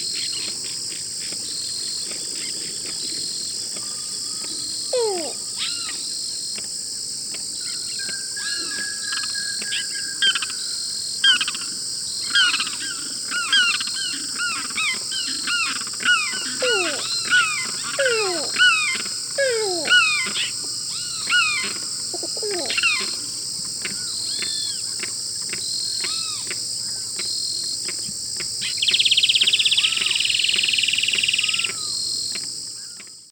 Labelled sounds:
Unicolored Blackbird (Agelasticus cyanopus)